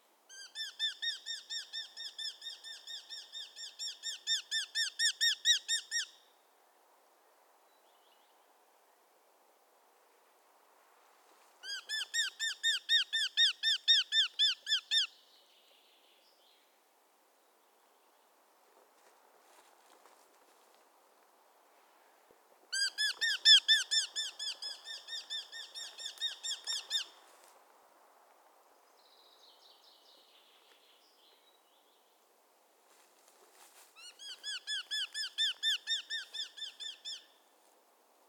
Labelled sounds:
Eurasian Sparrowhawk (Accipiter nisus)
- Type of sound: alarm call
- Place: Grössjön, Umeå, Västerbotten, Sweden
- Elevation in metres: 30
- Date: 2017-05-26 03:05
- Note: Flew around anxiously when I arrived to the lake